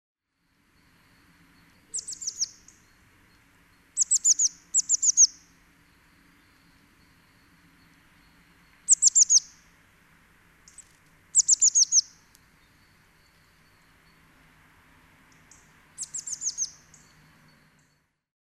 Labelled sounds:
Eurasian Blue Tit (Cyanistes caeruleus)
- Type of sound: call
- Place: Lier, Antwerp, Flanders, Belgium
- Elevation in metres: 20
- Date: 2021-01-23 10:00